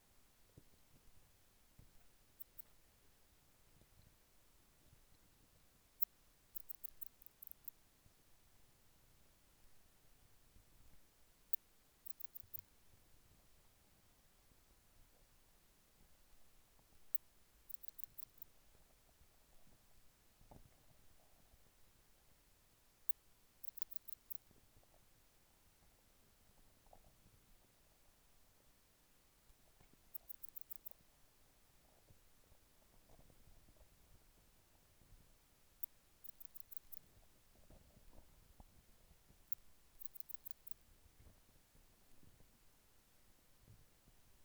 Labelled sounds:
Poecilimon antalyaensis
- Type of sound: calling song, female song
- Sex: female, male
- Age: adult
- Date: 2010-06-02 11:28
- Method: studio recording
- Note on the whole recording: original filename: PPAN1015.wav, original species name: Parapoecilimon antalyaensis, Weibchen und Männchen je in großem Drosophila-Röhrchen mit Sony-Mikro (W) und UHER-Mikro (M)